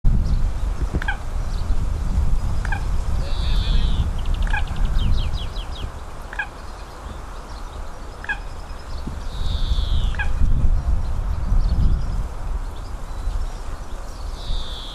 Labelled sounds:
Eurasian Coot (Fulica atra)
- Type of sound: call
- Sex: female, male
- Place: parque del alamillo, sevilla, andalucía, Spain
- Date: 2014-07-05
- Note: Mother with chics, but only the hen vocalised. A great urban park with natural mediterranean vegetation and a great lake. Hembra con polluelos, pero sólo ella es la que llama. Un gran parque periurbano con vegetación autóptona y un gran lago